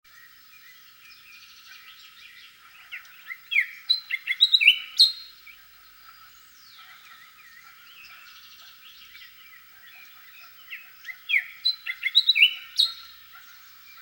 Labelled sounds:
Olivaceous Saltator (Saltator olivascens)
- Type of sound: song
- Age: adult
- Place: Fusagasugá, Cundinamarca, Barrio Manila, Colombia
- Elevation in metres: 1699
- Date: 2018-09-23 07:44